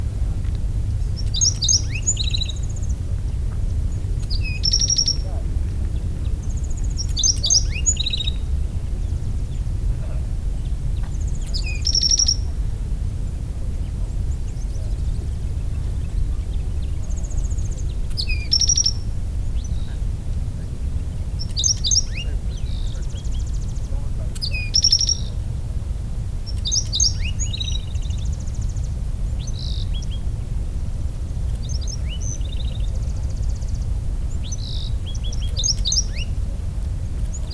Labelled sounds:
Black-throated Sparrow (Amphispiza bilineata)
- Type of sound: song
- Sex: male
- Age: adult
- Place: Sabino Canyon National Recreation Area, Pima County, Arizona, United States
- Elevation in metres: 850
- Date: 2022-02-25 09:00
- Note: Trimmed and normalized. Singing from the top of a staghorn cholla